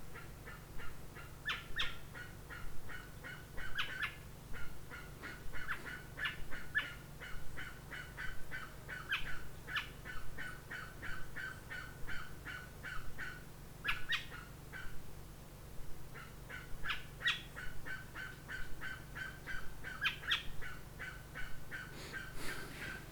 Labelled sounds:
Andean Guan (Penelope montagnii)